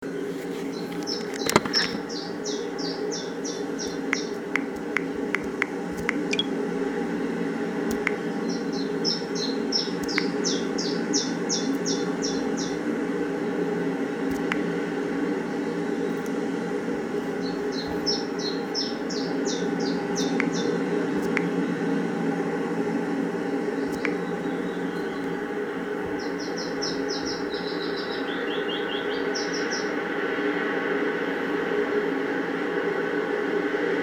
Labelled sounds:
Common Chiffchaff (Phylloscopus collybita)
- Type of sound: song
- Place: Hilversum, Hilversum, Noord-Holland, Netherlands
- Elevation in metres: 0
- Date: 2017-09-08 17:00
- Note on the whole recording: The recording combines the two halves of what was originally one recording. The bird sounds like an ordinary chiffchaff at first but then turnes into a mixed singer